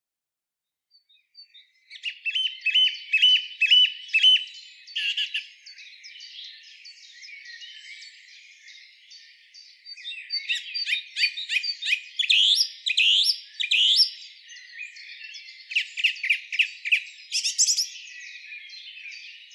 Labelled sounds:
Song Thrush (Turdus philomelos)
- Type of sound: song
- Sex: male
- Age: adult
- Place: Essen-Werden, Ruhrgebiet, Nordrhein-Westfalen, Germany
- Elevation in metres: 90
- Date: 2017-05-14 05:13